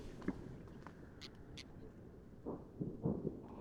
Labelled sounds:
Red-tailed Wheatear (Oenanthe chrysopygia)
- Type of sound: call
- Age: adult
- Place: Jebel Towki - southern Wadi, Saudi Arabia
- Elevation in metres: 10
- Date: 2022-12-07 08:00
- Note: being chased by a White-crowned Wheatear